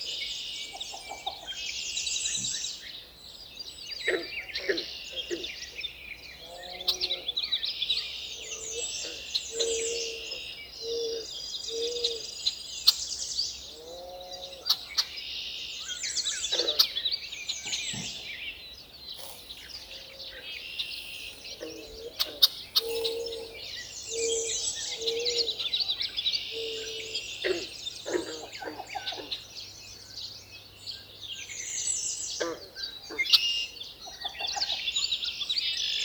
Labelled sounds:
Least Bittern (Ixobrychus exilis)
- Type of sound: call
- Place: Kawartha Lakes (near Kirkfield), Kawartha Lakes, Ontario, Canada
- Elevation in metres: 260
- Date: 2023-06-17 05:30
- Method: in the hand
- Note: LEBI vocalizes three times: at 0.5s, 28.5s, and 34.0s